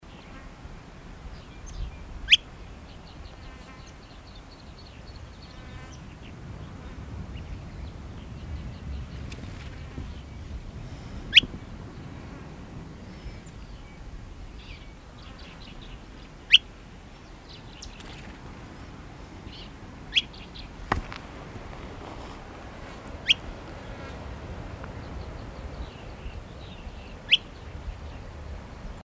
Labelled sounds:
Galapagos Flycatcher (Myiarchus magnirostris)
- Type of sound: call
- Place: Galápagos: San Cristobal: Cerro Tijereta, Ecuador
- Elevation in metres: 60
- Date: 2022-03-11 14:24